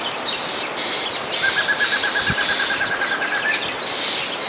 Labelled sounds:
Black-crowned Antshrike (Thamnophilus atrinucha)
- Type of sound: call
- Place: Plantation Trail, Panama
- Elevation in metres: 150
- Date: 2018-12-26 11:51